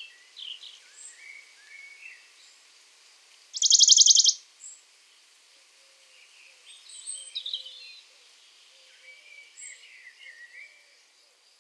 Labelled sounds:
Western Bonelli's Warbler (Phylloscopus bonelli)
- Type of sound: song